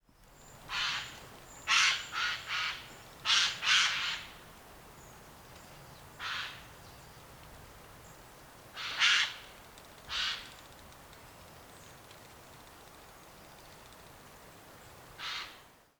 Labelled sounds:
Eurasian Jay (Garrulus glandarius)
- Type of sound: call
- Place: Montirat, Tarn, Occitanie, France
- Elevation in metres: 300
- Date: 2017-02-25 16:50